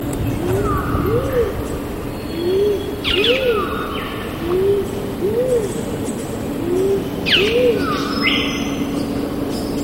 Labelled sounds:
Orange-fronted Fruit Dove (Ptilinopus aurantiifrons)
- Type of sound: song
- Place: Amamapare, Freeport, Papua, Indonesia
- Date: 2002-04-19 06:45